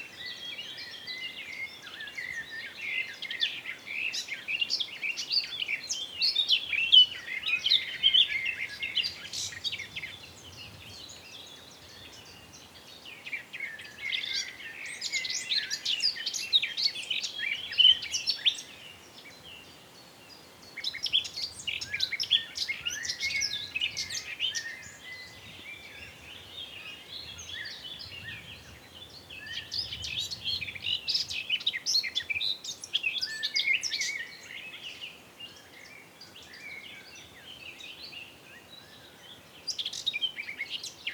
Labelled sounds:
Eurasian Blackcap (Sylvia atricapilla)
- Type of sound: song